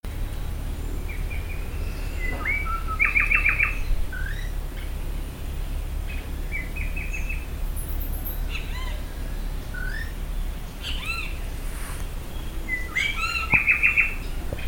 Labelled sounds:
Black-throated Wren (Pheugopedius atrogularis)
- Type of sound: masl approx song
- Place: Rincon De La Vieja, Costa Rica
- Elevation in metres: 700
- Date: 2022-04-22 08:30